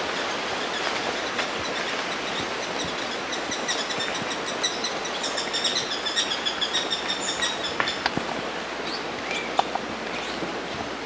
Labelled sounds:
Red-stained Woodpecker (Veniliornis affinis)
- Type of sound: call